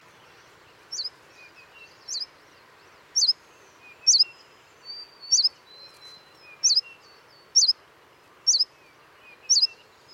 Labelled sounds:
Hume's Leaf Warbler (Phylloscopus humei)
- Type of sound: call
- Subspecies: mandellii
- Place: Huzhu Mountains, Qinghai, China
- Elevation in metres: 2600
- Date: 2016-06-17 08:30